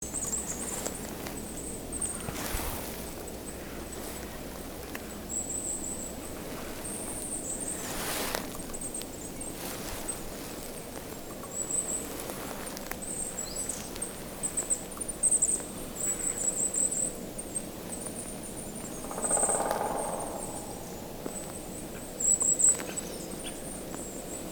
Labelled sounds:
Goldcrest (Regulus regulus)
- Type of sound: call
- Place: Urzhumka, Zvenigovsky District, Mari El Republic, Russian Federation
- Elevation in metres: 60
- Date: 2014-03-30 08:30